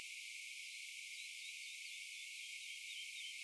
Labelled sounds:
Woodlark (Lullula arborea)
- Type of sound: song, singing in flight
- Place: Savigny-sur-Orge, Essonne, Île-de-France, France
- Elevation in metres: 50
- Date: 2019-05-26 01:28
- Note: Singing in flight one sentence. Strange because no Woodlark are breeding here near my town. The closer spot is at about 35 km. So a migrationg bird? quite late in the season